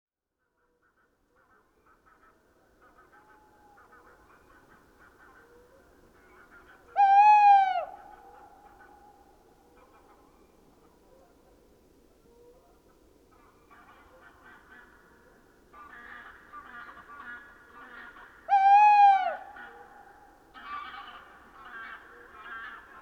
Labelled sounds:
Tawny Owl (Strix aluco)
- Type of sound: song
- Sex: male
- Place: Ryholm, Västergötland, Sweden
- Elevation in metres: 90
- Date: 2015-03-12 18:56